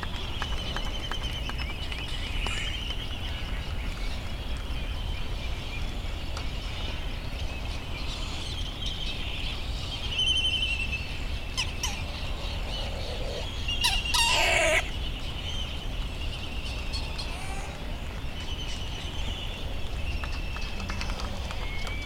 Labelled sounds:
Laysan Albatross (Phoebastria immutabilis)